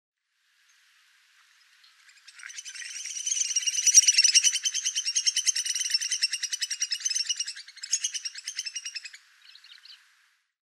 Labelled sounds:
Cardinal Woodpecker (Dendropicos fuscescens)
- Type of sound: call
- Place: Awash National Park, Ethiopia
- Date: 2015-12-06 7:00